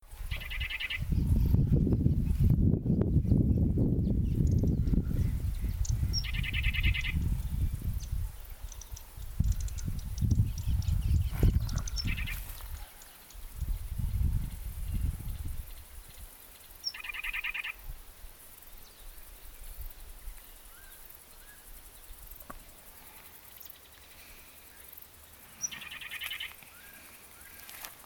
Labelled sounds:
Ashy Tit (Melaniparus cinerascens)
- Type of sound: call
- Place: Kareeboombult, Hoopstad, Free State, South Africa
- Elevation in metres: 1300
- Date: 2019-04-10 13:00